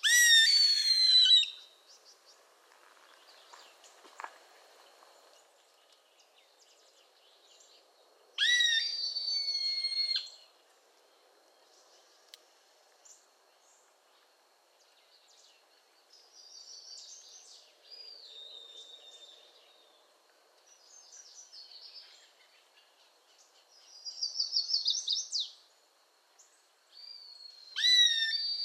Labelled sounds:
Grey Hawk (Buteo plagiatus)
- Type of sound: call